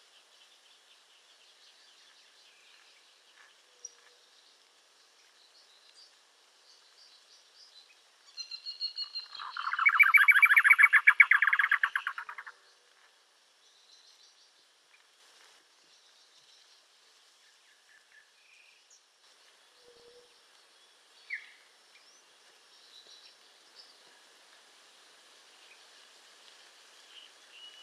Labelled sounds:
Chotoy Spinetail (Schoeniophylax phryganophilus)